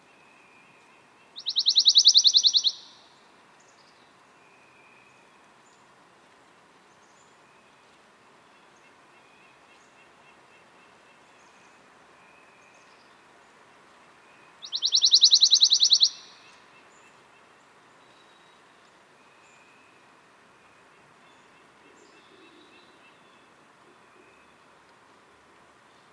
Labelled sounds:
Pine Warbler (Setophaga pinus)
- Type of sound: song